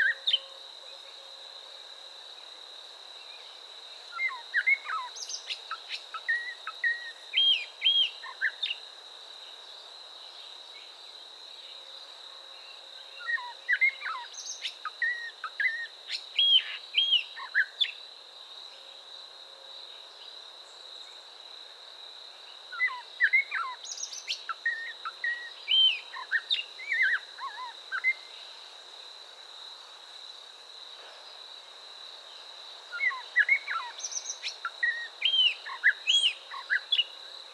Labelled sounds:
Blue Mockingbird (Melanotis caerulescens)
- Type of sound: song